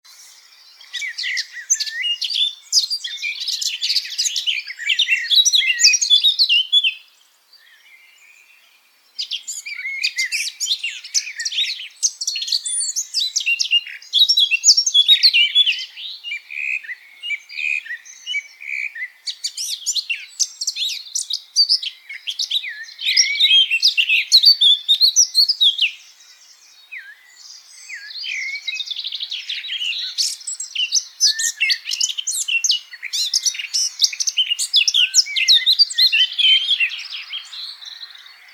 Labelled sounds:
Eurasian Blackcap (Sylvia atricapilla)
- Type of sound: song
- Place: Geel, Antwerpen, Vlaanderen, Belgium
- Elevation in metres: 20
- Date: 2018-04-16 07:30